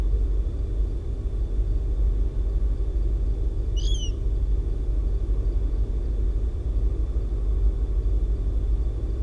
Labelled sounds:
Sandwich Tern (Thalasseus sandvicensis)
- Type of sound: nocturnal flight call
- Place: Devesa de L'Albufera, Valencia, Spain
- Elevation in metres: 0
- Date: 2022-07-21 02:00